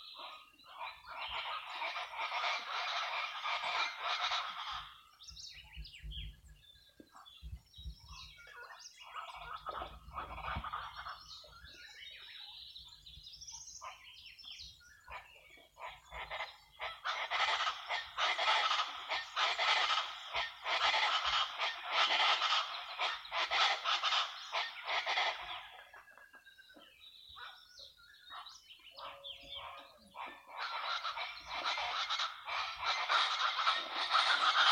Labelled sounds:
Colombian Chachalaca (Ortalis columbiana)